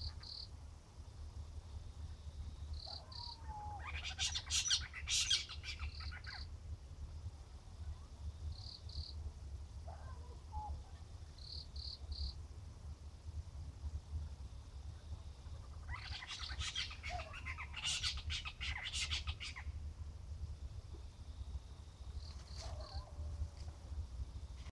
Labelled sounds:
Spotted Owlet (Athene brama)
- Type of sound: call